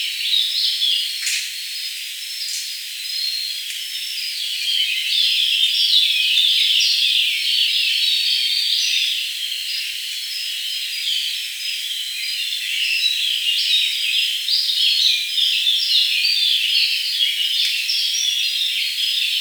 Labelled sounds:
Pemba Sunbird (Cinnyris pembae)
- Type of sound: song